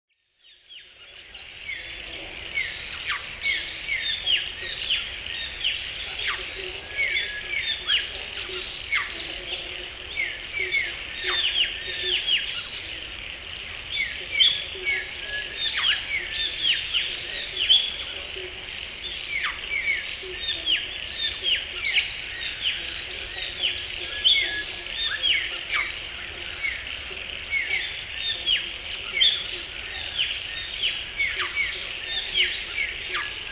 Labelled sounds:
Yellow-tufted Honeyeater (Lichenostomus melanops)
- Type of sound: song
- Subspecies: meltoni
- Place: Kings Plains National Park, New South Wales, Australia
- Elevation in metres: 900
- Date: 2018-09-11 06:00